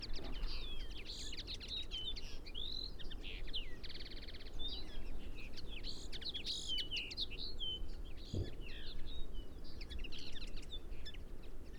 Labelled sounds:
Common Linnet (Linaria cannabina)
- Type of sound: call, flight call, song
- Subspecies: cannabina
- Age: adult
- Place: Ryedale District, (near West Lutton), North Yorkshire, England, United Kingdom
- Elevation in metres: 90
- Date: 2021-03-12 07:45
- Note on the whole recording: Linnet call ... song ... dpa 4060s in parabolic to Zoom H5 ... not edited ... background noise ... two birds